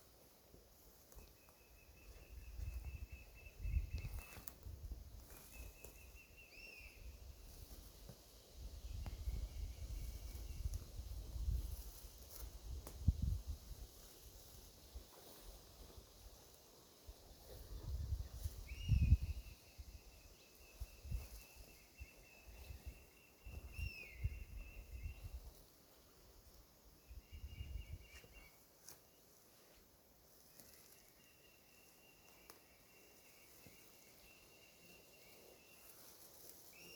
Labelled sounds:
European Honey Buzzard (Pernis apivorus)
- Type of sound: call